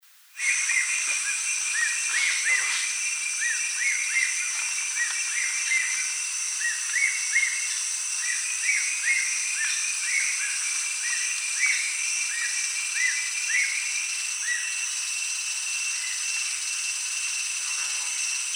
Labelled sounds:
Ornate Hawk-Eagle (Spizaetus ornatus)
- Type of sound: flight call
- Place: Reserva Extrativista Alto Juruá. Pedra Pintada, Brazil
- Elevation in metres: 240
- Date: 1999-09-18 09:55
- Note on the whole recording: over terra firme fores